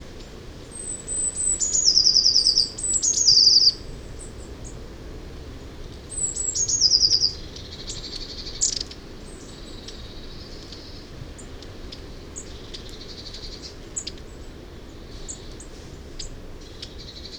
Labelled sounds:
Eurasian Blue Tit (Cyanistes caeruleus)
- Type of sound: song
- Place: Arrondissement de Carcassonne (near Alairac), Aude, Occitanie, France
- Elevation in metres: 400
- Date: 2023-04-03 17:00